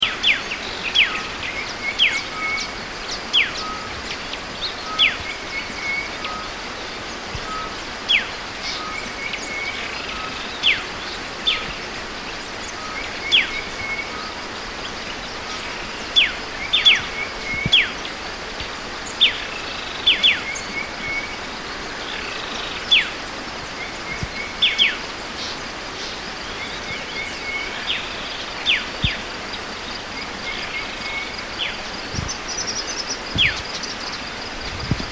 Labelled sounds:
Black-backed Puffback (Dryoscopus cubla)
- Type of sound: call
- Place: Nyeri, Kenya
- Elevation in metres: 1800
- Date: 2016-01-27 10:06